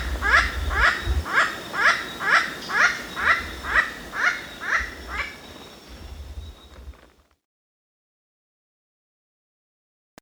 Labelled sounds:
Groove-billed Toucanet (Aulacorhynchus sulcatus)
- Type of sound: call